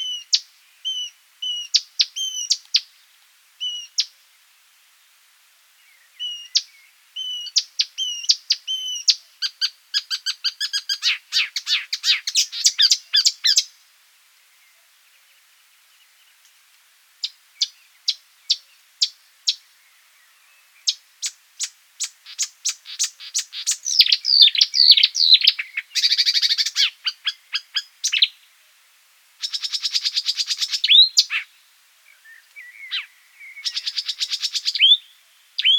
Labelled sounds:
Marsh Warbler (Acrocephalus palustris)
- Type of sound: song